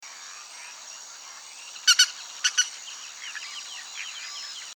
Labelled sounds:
Lesser Moorhen (Paragallinula angulata)
- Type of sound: call
- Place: Kamfinsa Area, Copperbelt Province, Zambia
- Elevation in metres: 1200
- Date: 2023-02-09
- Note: resident pair at dam on farm